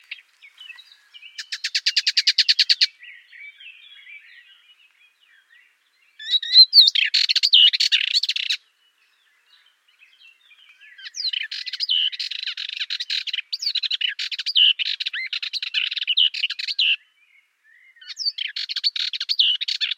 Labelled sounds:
Sardinian Warbler (Curruca melanocephala)
- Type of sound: call, song
- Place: Italy Verona (near Nesente), Province of Verona, Veneto, Italy
- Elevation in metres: 240
- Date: 2012-06-10 08:00